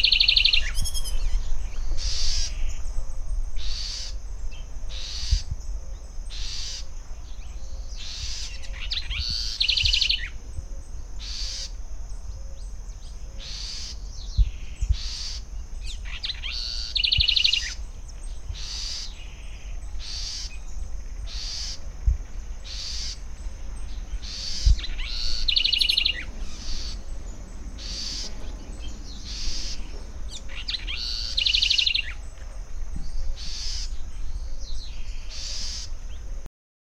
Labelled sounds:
House Wren (Troglodytes aedon)